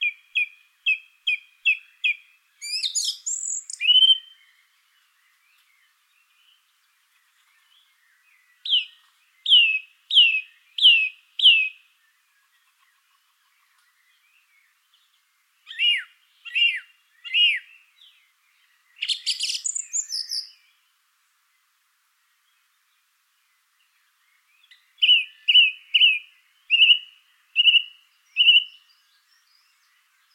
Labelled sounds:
Song Thrush (Turdus philomelos)
- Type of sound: song